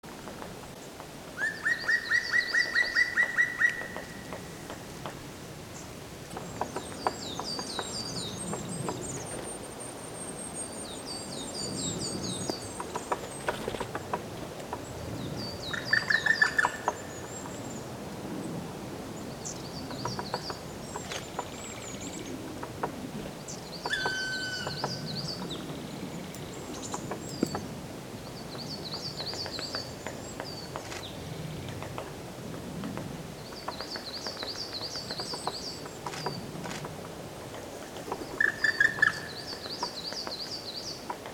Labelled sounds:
Black Woodpecker (Dryocopus martius)
- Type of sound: call
- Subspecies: martius
- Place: Zvenigovsky District, Mari El Republic, Russian Federation
- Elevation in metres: 70
- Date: 2015-03-15 08:30